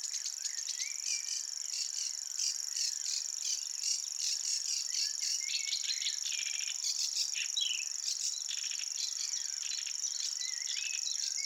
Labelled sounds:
Common Grasshopper Warbler (Locustella naevia)
- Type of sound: song